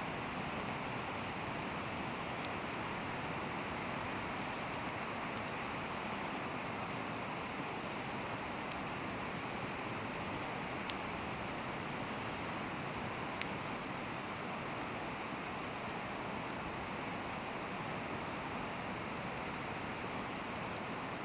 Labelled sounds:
Tree Pipit (Anthus trivialis)